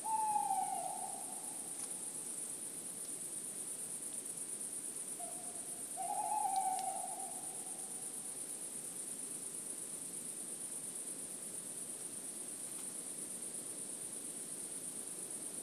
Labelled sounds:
Tawny Owl (Strix aluco)
- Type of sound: song